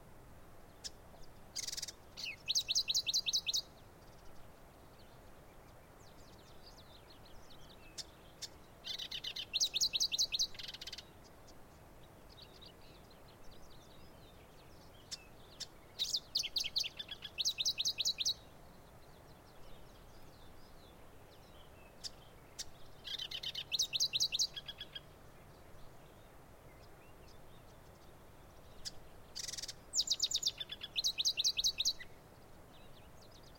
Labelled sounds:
Dusky Sunbird (Cinnyris fuscus)
- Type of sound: song
- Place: Augrabies Falls National Park, Northern Cape, South Africa
- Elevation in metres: 550
- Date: 2014-08-22 06:30
- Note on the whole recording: A particularly long sequence. Dawn song